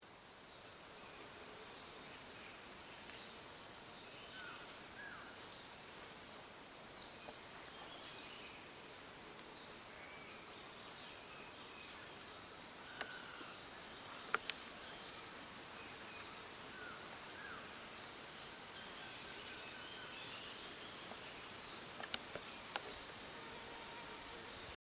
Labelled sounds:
Northern Bentbill (Oncostoma cinereigulare)
- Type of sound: song
- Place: Parque Nacional Sierra de Agalta, sector Talgua, Olancho, Honduras
- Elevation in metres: 650
- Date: 2014-02-12 09:00